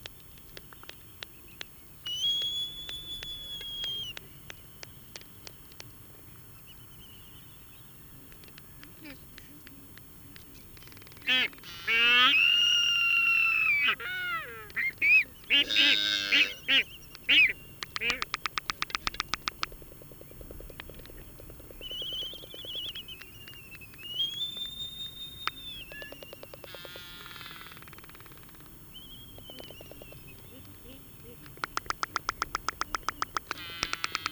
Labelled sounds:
Black-footed Albatross (Phoebastria nigripes)
- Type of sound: call